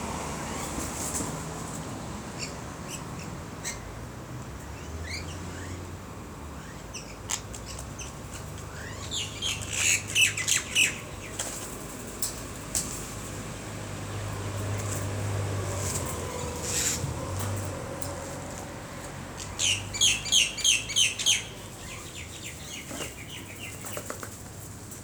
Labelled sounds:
Common Myna (Acridotheres tristis)
- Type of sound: song